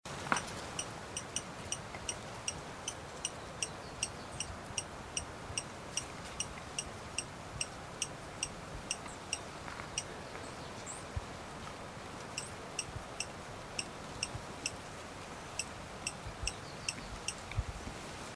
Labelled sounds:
Purple-throated Sunangel (Heliangelus viola)
- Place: Bosque Cachil, Peru
- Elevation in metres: 2600
- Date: 2010-07-24 07:39
- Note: natural vocalization. individual obsereved